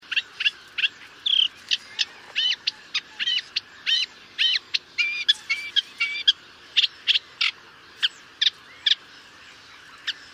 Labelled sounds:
African Reed Warbler (Acrocephalus baeticatus)
- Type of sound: song
- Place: El Baix Ebre (near L'Ampolla), Tarragona, Catalunya, Spain
- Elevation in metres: 0
- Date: 2015-07-19 07:35